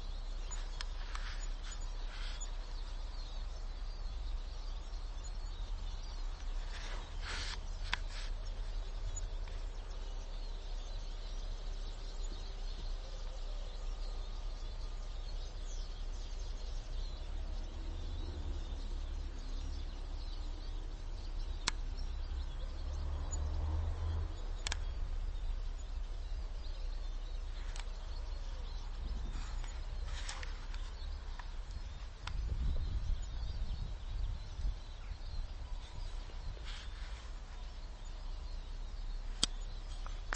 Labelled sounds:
Eurasian Siskin (Spinus spinus)